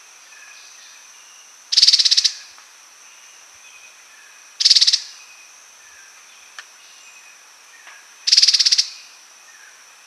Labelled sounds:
Scalloped Antbird (Myrmoderus ruficauda)